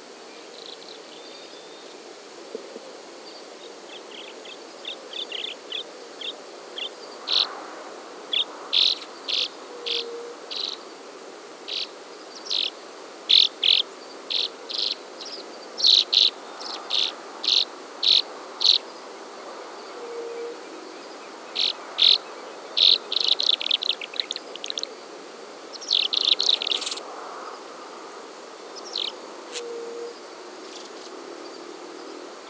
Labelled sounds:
White-rumped Swallow (Tachycineta leucorrhoa)